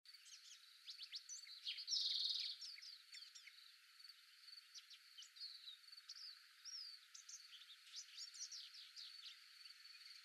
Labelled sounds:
Spotted Towhee (Pipilo maculatus)
- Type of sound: song
- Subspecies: montanus
- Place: Portal, Arizona, United States
- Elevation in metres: 1400
- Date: 2012-06-15 06:09